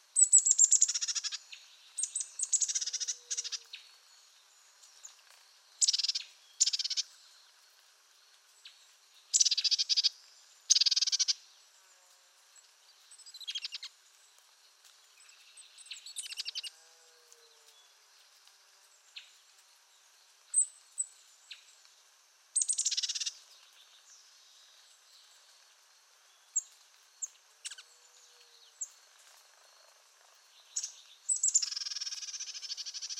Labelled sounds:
Bridled Titmouse (Baeolophus wollweberi)
- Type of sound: call